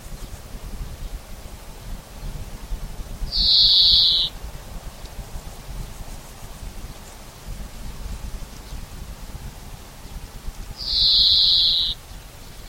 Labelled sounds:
European Greenfinch (Chloris chloris)
- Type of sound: call